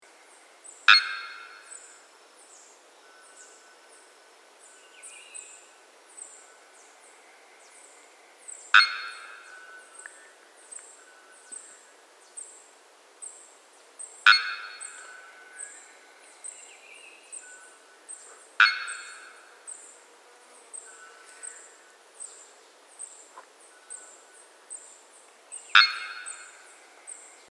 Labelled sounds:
Bearded Bellbird (Procnias averano)
- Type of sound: song
- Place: La Escalera, Sierra de Lema, Bolívar, Venezuela
- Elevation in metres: 1330
- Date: 2008-07-09 10:00